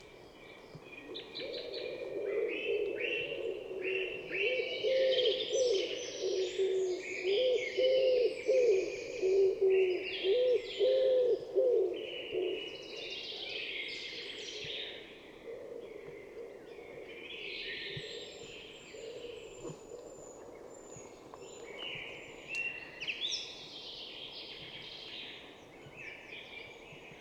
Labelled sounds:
Common Wood Pigeon (Columba palumbus)
- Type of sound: song
- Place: Grande-Rivière Château, Jura, Bourgogne-Franche-Comté, France
- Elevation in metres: 1100
- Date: 2021-04-05 07:00